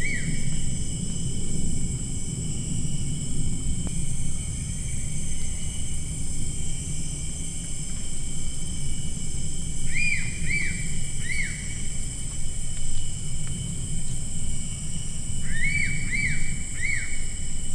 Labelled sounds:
Crested Serpent Eagle (Spilornis cheela)
- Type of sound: flight call